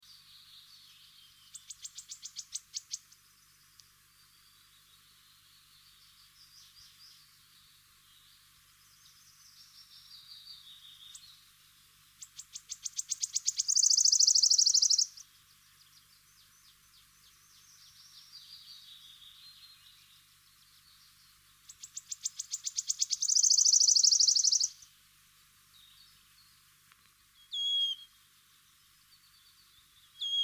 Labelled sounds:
Wood Warbler (Phylloscopus sibilatrix)
- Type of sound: call, song
- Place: Amperna, Brevik, Västergötland, Sweden
- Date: 1976-05-09